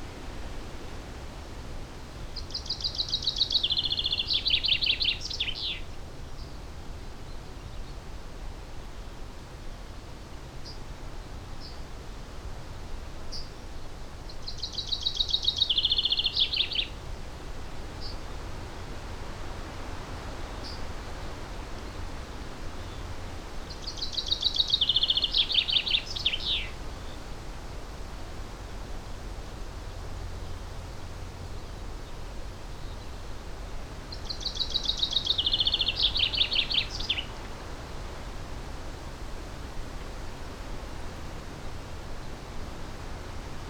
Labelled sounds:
Common Chaffinch (Fringilla coelebs)
- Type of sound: song